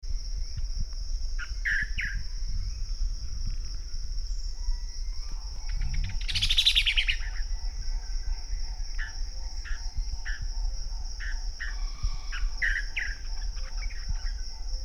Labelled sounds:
White-bearded Greenbul (Criniger ndussumensis)
- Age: adult
- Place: Belize, Cabinda, Angola
- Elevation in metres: 360
- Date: 2022-09-24 10:00
- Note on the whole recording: First record of White-bearded Greenbul for Angola. Associated with the following publication: Mills MSL, Ferreira R, Vaz Pinto P. 2023. Twenty-three new bird species for Angola, including Mayombe National Park in Cabinda Province, and other noteworthy records. Ostrich 2023: 1-8